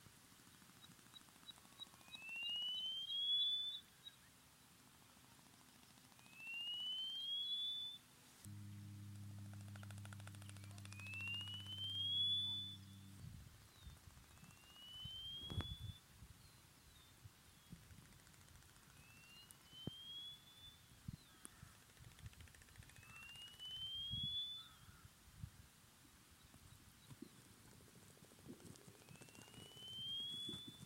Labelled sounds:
Eastern Clapper Lark (Mirafra fasciolata)
- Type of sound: flight call
- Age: adult
- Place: Blue Crane Route Local Municipality, Western District, Eastern Cape, South Africa
- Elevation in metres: 700
- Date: 2020-02-23 11:30
- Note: Several birds were displaying an calling at the same time. All adult birds